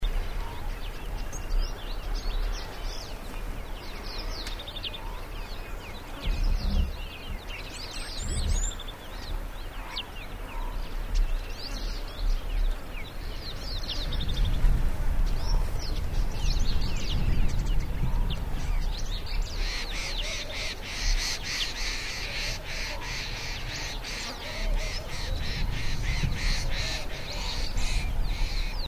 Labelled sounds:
Village Indigobird (Vidua chalybeata)
- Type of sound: song
- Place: Mashatu Game Reserve, Botswana
- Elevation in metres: 523
- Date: 2009-02-18 18:00